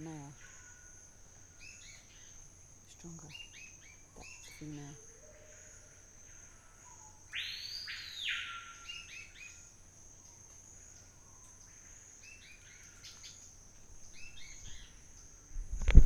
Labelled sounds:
Yellow-browed Antbird (Hypocnemis hypoxantha)
- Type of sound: quiet calls